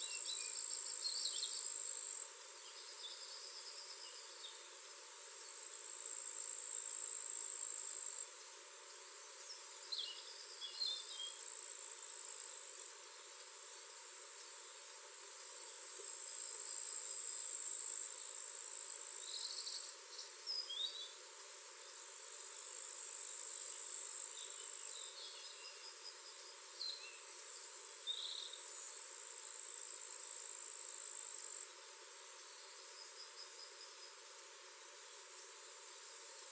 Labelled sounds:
European Robin (Erithacus rubecula)
- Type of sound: song